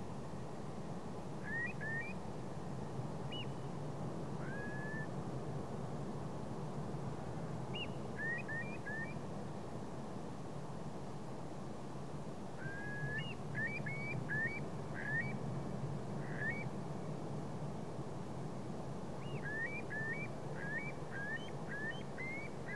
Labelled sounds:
Eurasian Curlew (Numenius arquata)
- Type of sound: nocturnal flight call